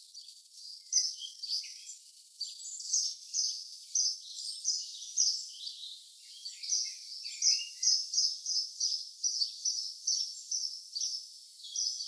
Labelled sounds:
House Sparrow (Passer domesticus)
- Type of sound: call